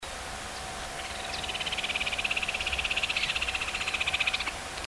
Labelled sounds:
Hoffmann's Woodpecker (Melanerpes hoffmannii)
- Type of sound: call
- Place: La Ensenada, Costa Rica
- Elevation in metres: 10
- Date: 2014-01-16 10:00